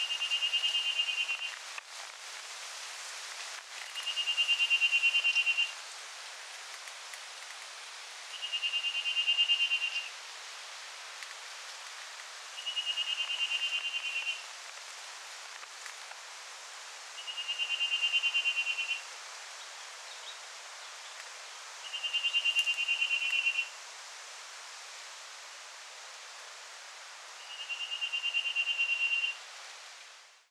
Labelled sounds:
Frill-necked Monarch (Arses lorealis)
- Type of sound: song